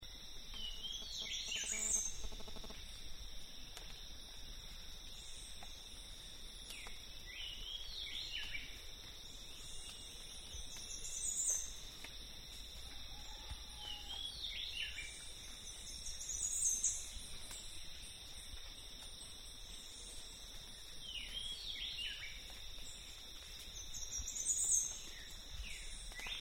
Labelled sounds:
Grey-throated Warbler (Myiothlypis cinereicollis)
- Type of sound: song
- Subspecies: cinereicollis
- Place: Laguna Tabacal, Colombia
- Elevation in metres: 1380
- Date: 2013-02-08 09:00